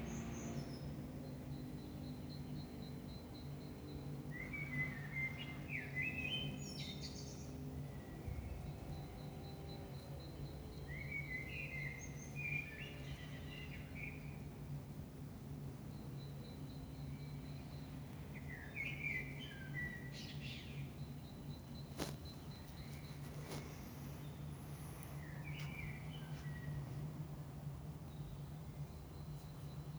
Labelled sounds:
Common Blackbird (Turdus merula)
- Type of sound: song
- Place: Arrondissement d'Antony (near Clamart), Hauts-de-Seine, Île-de-France, France
- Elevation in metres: 170
- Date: 2023-03-24 04:42
- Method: in the hand